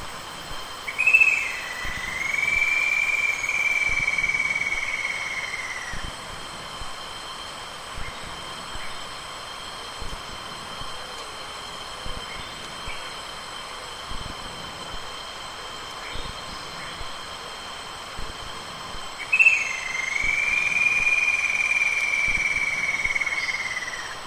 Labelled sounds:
Yellow-billed Kingfisher (Syma torotoro)
- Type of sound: song